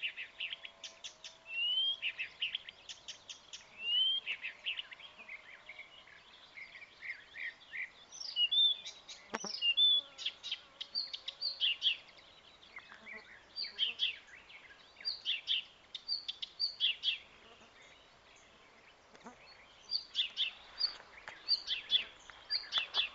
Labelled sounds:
Blyth's Reed Warbler (Acrocephalus dumetorum)
- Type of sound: song